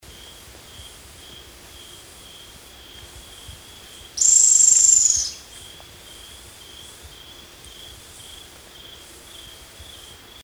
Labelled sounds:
Spotted Barbtail (Premnoplex brunnescens)
- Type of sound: song
- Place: Morona-Santiago: w-slope Cord. de Cutucú, Ecuador
- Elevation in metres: 1700
- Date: 2002-08-19 17:45